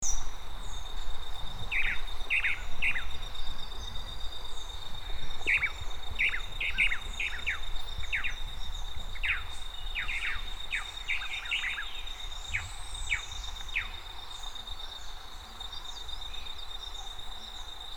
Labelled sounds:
Blue Manakin (Chiroxiphia caudata)
- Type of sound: song
- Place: Forestal Belga (Cruce Caballero), San Pedro, Misiones, Argentina
- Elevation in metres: 420
- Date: 2019-10-13 10:00
- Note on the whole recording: BLL520-11 "AVES ARGENTINAS/AOP Inventario Fauna"